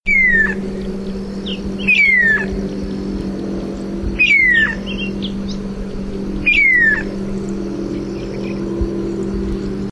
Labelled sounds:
Magpie Shrike (Urolestes melanoleucus)
- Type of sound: song
- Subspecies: melanoleucus
- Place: Caprivi, Namibia
- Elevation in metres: 950
- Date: 2009-10-25 10:15